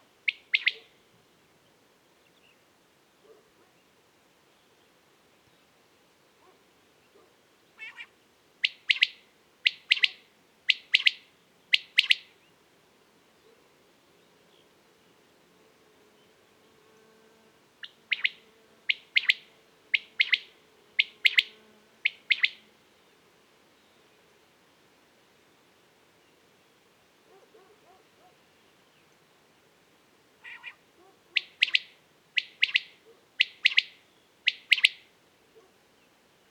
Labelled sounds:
Common Quail (Coturnix coturnix)
- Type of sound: song